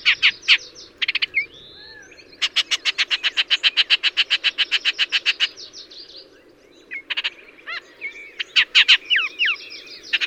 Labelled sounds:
Bullock's Oriole (Icterus bullockii)